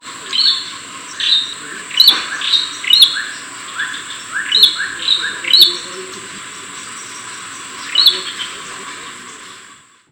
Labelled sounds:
Ashy Tailorbird (Orthotomus ruficeps)
- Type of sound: call
- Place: Kinamatangan river Billet´s Lodge, Sabah Borneo, Malaysia
- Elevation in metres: 20
- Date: 2014-01-01 13:26